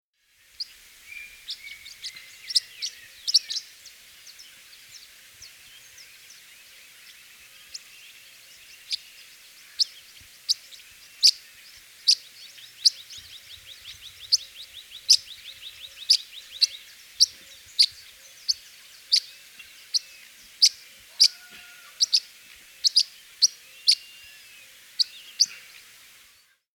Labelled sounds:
Spectacled Parrotlet (Forpus conspicillatus)
- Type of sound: call perched
- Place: Mana Dulce, Cundinamarca, Colombia
- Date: 2010-01-05 09:45